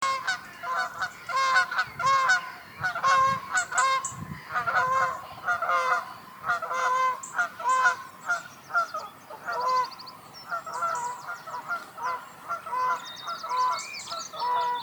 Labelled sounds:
Canada Goose (Branta canadensis)
- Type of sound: song
- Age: adult
- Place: WWT London Wetland Centre (near London), Greater London, England, United Kingdom
- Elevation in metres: 0
- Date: 2021-04-16 08:21